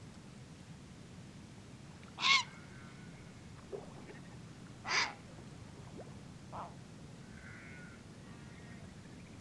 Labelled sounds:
Grey Heron (Ardea cinerea)
- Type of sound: nocturnal flight call
- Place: Ballyvoge, Cork, County Cork, Ireland
- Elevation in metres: 50
- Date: 2022-07-04 02:00